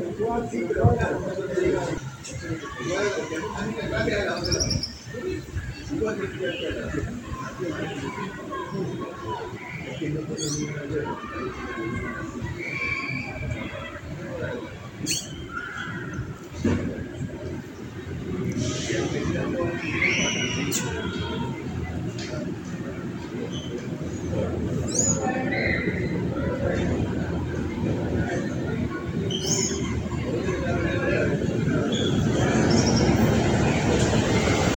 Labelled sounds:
Tropical Kingbird (Tyrannus melancholicus)